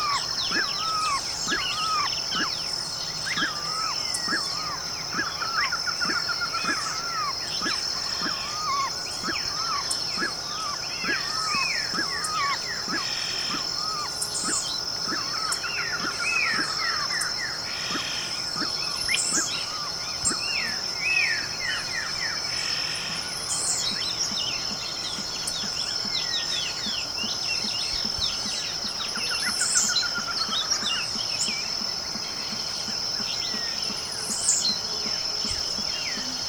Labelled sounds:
Paint-billed Crake (Neocrex erythrops)
- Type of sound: call